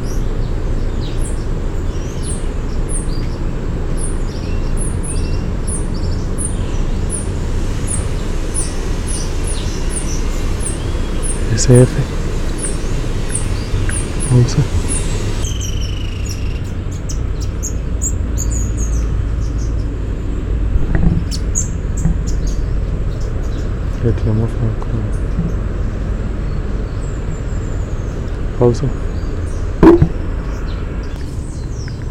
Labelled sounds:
Scaly-breasted Hummingbird (Phaeochroa cuvierii)
- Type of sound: song